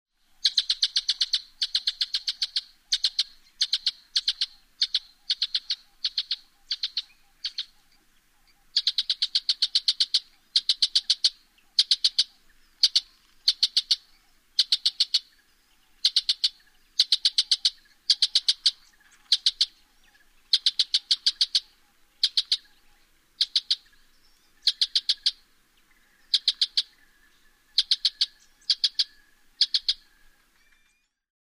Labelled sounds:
Grey-headed Kingfisher (Halcyon leucocephala)
- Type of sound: call
- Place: Tono Dam, Upper East, Ghana
- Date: 2022-03-14 16:00
- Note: Calls in flight and perched